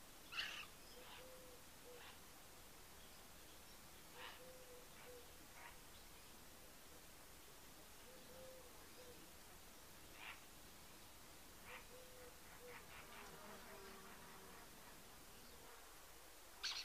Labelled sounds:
Lesser Kestrel (Falco naumanni)